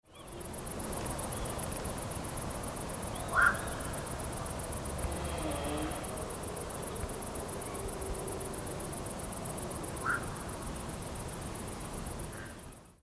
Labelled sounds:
Black-crowned Night Heron (Nycticorax nycticorax)
- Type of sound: flight call
- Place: Zalk, Overijssel, Netherlands
- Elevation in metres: 0
- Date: 2017-08-07 22:14